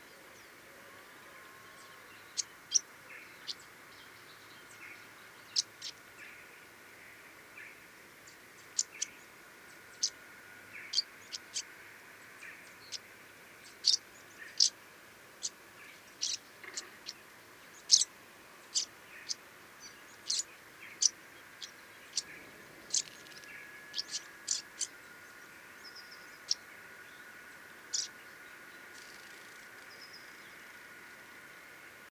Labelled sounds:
Zitting Cisticola (Cisticola juncidis)
- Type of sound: call